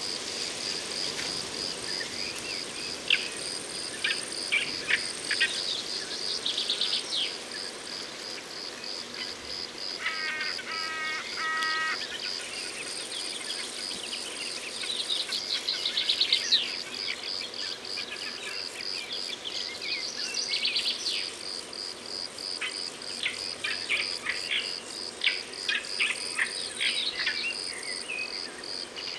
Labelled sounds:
Olive-tree Warbler (Hippolais olivetorum)
- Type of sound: song